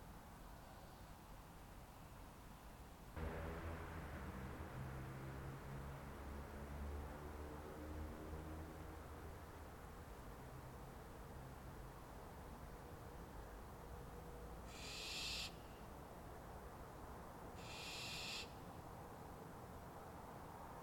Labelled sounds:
Western Barn Owl (Tyto alba)